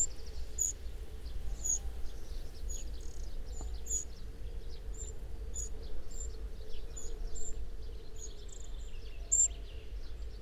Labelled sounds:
Eurasian Wren (Troglodytes troglodytes)
- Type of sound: call